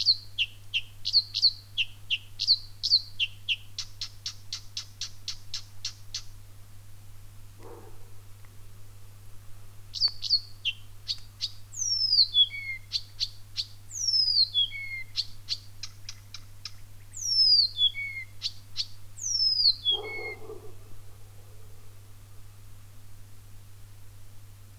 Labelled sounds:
Blyth's Reed Warbler (Acrocephalus dumetorum)
- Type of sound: song